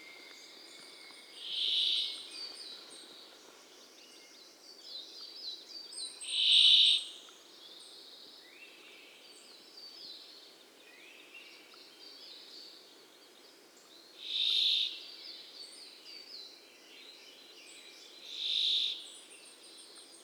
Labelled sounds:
Brambling (Fringilla montifringilla)